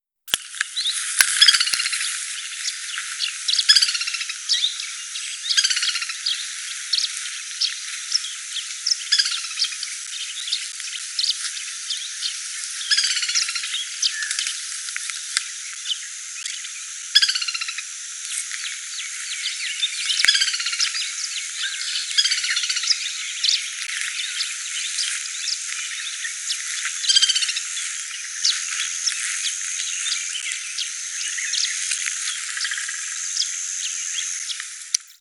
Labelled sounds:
White-naped Woodpecker (Chrysocolaptes festivus)
- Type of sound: call
- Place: Bokkapuram, Nilgiris, Tamil Nadu, India
- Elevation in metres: 950
- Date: 2020-01-18 17:30